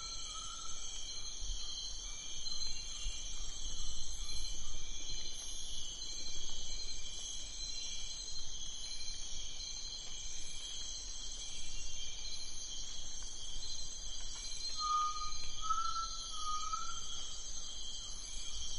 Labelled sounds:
Undulated Tinamou (Crypturellus undulatus)
- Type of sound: song